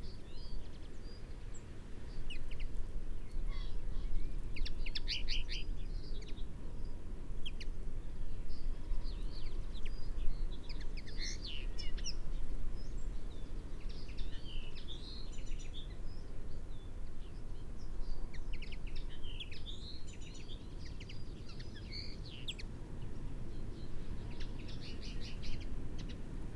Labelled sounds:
Common Linnet (Linaria cannabina)